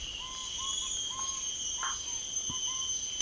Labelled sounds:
Cinnamon-headed Green Pigeon (Treron fulvicollis)
- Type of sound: song
- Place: Pulau Ubin, Singapore
- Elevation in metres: 0
- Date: 2021-06-12 09:37